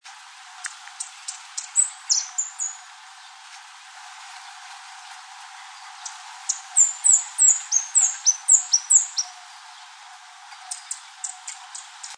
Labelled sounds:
Red-keeled Flowerpecker (Dicaeum australe)
- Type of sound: call, song
- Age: adult
- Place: City of Bacoor (near Bacoor), Cavite, Calabarzon, Philippines
- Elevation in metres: 30
- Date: 2020-04-21 06:30